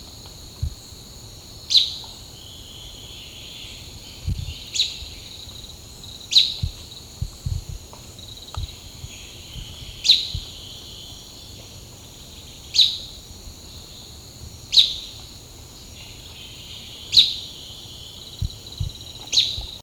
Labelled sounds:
Black-faced Antbird (Myrmoborus myotherinus)
- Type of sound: call